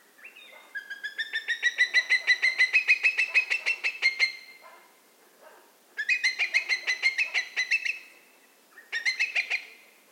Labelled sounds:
Crowned Eagle (Stephanoaetus coronatus)
- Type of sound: call